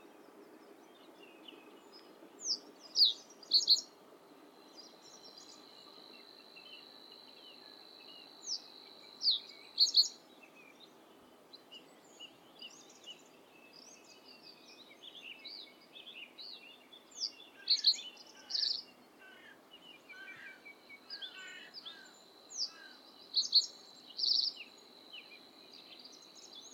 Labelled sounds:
Common Reed Bunting (Emberiza schoeniclus)
- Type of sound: begging call
- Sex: male
- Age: adult
- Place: Gmina Podegrodzie (near Podrzecze), nowosądecki, Małopolskie, Poland
- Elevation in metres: 300
- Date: 2022-06-07 13:00